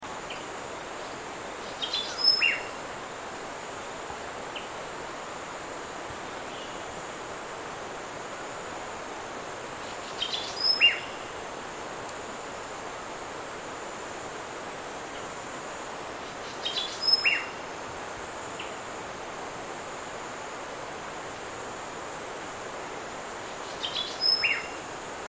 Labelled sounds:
White-bellied Thicket Fantail (Rhipidura leucothorax)
- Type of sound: song
- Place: unstated, Papua New Guinea
- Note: Previously published on AVoCet as AV10549. Certainty: 100%. ID determined by: not specifically indicated; recordist normally sees birds recorded and indicates if any question; matches XC cuts